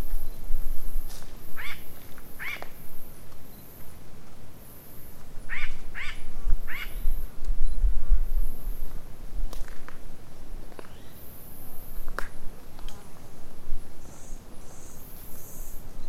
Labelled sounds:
Northern Mountain Cacique (Cacicus leucoramphus)